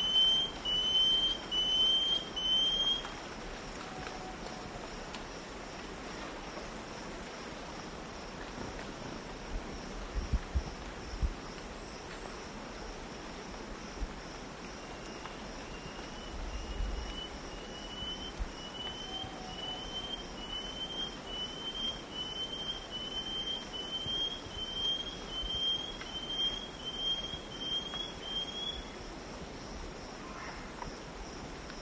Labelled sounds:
Banded Antbird (Dichrozona cincta)
- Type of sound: song